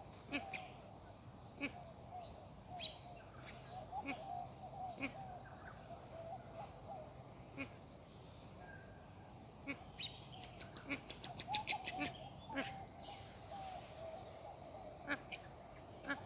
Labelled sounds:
Raja Shelduck (Radjah radjah)